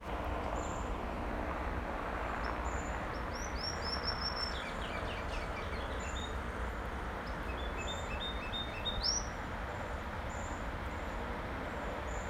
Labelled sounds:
Ruby-crowned Kinglet (Corthylio calendula)
- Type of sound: song
- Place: Griffith Manor Park (near Glendale), Los Angeles County, California, United States
- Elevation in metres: 150
- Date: 2023-10-18 08:00